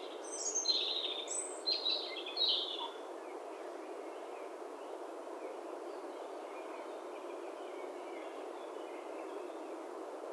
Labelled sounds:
European Robin (Erithacus rubecula)
- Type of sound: song